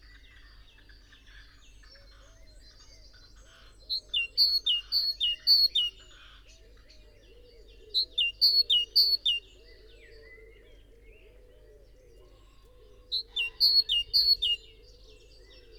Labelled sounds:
Great Tit (Parus major)